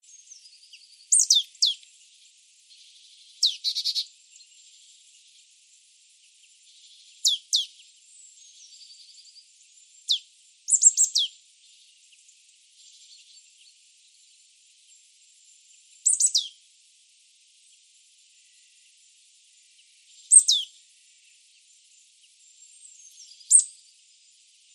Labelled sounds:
Marsh Tit (Poecile palustris)
- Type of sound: call
- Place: Serres-Castet, Pyrénées-Atlantiques, Aquitaine, France
- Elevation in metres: 240
- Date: 2013-11-07 08:30